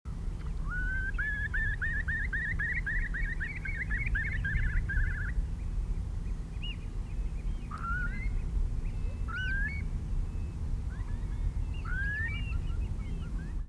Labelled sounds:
Eurasian Curlew (Numenius arquata)
- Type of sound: flight call, song
- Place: Jenkinstown, Louth, County Louth, Ireland
- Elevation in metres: 0
- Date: 2022-07-27 20:00